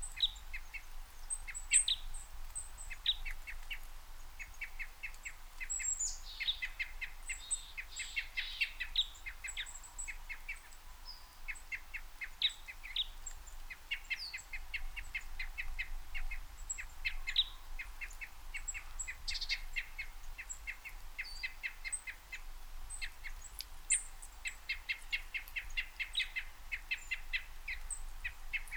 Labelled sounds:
Red Crossbill (Loxia curvirostra)